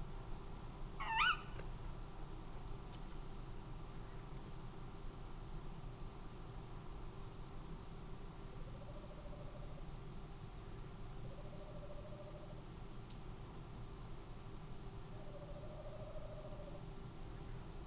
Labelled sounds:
Tawny Owl (Strix aluco)